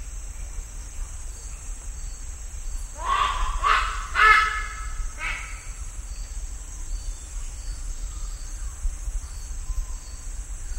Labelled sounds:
Black-billed Brushturkey (Talegalla fuscirostris)
- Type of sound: song